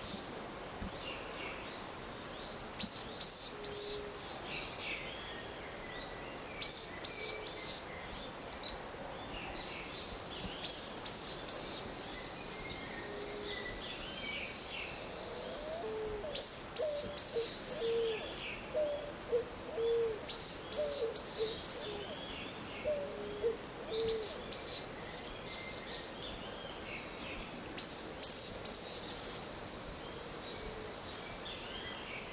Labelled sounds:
Chestnut-headed Tanager (Thlypopsis pyrrhocoma)
- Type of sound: song